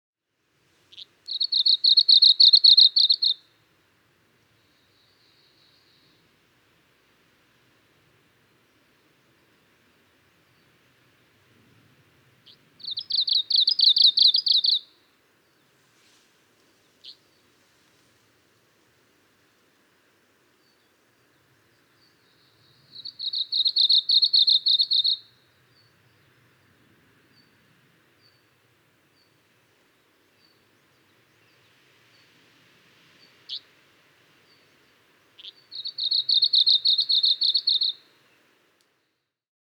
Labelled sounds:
Japanese Leaf Warbler (Phylloscopus xanthodryas)
- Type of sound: call, song, song and call
- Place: Mount Fuji north side, Japan
- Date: 2015-05-19 17:00